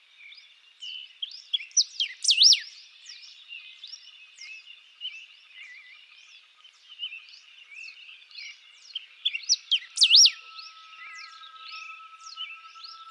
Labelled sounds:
Golden-billed Saltator (Saltator aurantiirostris)
- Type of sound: dawn song